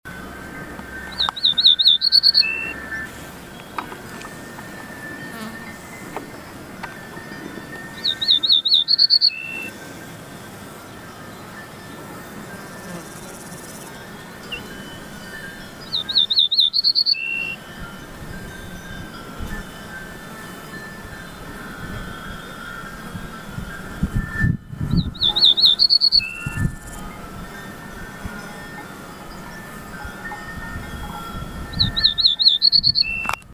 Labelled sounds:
Ortolan Bunting (Emberiza hortulana)
- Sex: male
- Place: Covelães, Montalegre, Vila Real, Portugal
- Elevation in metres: 1100
- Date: 2015-06-21 11:00